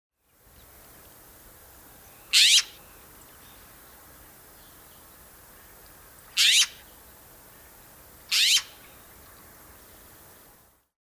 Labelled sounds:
Woodhouse's Scrub Jay (Aphelocoma woodhouseii)
- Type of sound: call
- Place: Canyon Estates Trailhead and Crest Trail (near Cedar Crest), Bernalillo County, New Mexico, United States
- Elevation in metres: 2000
- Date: 2017-02-14 09:42